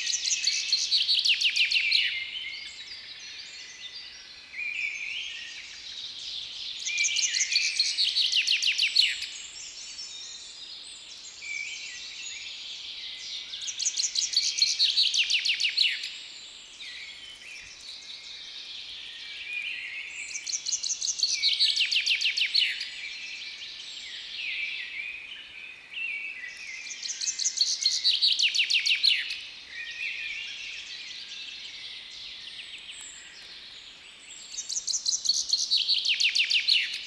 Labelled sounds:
Common Chaffinch (Fringilla coelebs)
- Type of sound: song